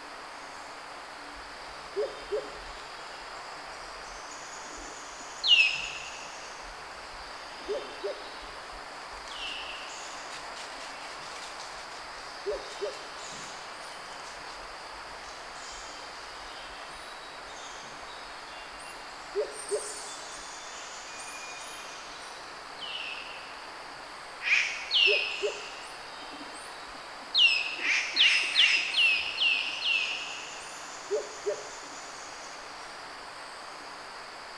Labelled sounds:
Lesson's Motmot (Momotus lessonii)